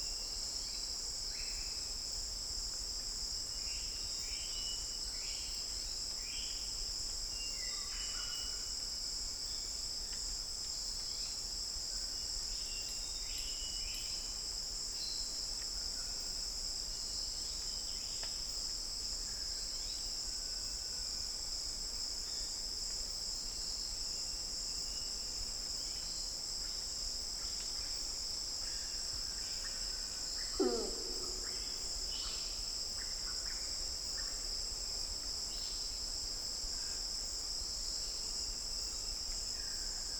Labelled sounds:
Papuan Eagle (Harpyopsis novaeguineae)
- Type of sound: call